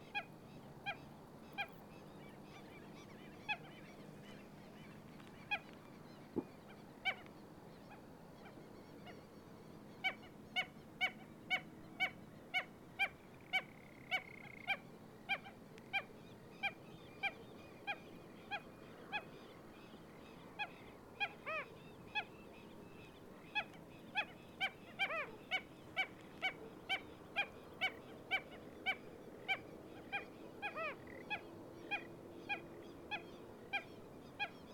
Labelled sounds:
White-backed Stilt (Himantopus melanurus)